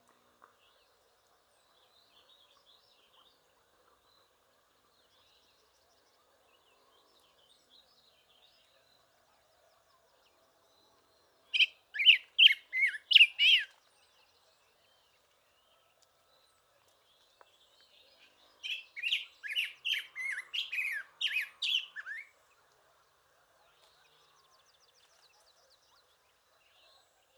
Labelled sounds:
Black-headed Grosbeak (Pheucticus melanocephalus)
- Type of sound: song